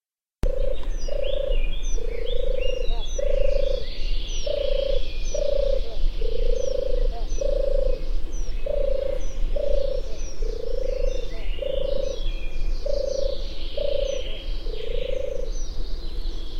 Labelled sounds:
European Turtle Dove (Streptopelia turtur)
- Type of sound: song
- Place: Malá Morava, Jeřáb hill, Czech Republic
- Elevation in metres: 820
- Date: 2012-05-27 9:00